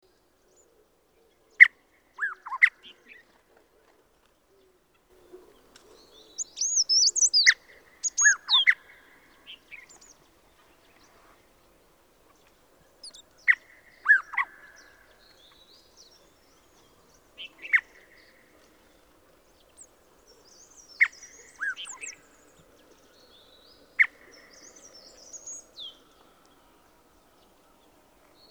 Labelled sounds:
Rusty-cheeked Scimitar Babbler (Erythrogenys erythrogenys)
- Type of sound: song
- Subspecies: erythrogenys
- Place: Devalsari, Uttarakhand, India
- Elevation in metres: 1640
- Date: 2018-03-17 06:34